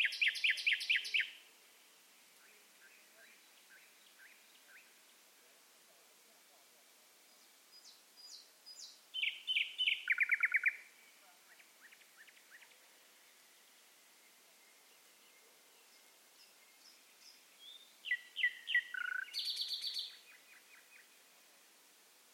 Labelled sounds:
Common Nightingale (Luscinia megarhynchos)
- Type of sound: song